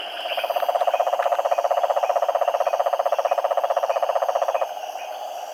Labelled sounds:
Marine Toad (Rhinella marina)
- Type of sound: advertisement call
- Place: Bon Accord, Tobago, Trinidad & Tobago
- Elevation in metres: 0
- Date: 2019-01-03 19:47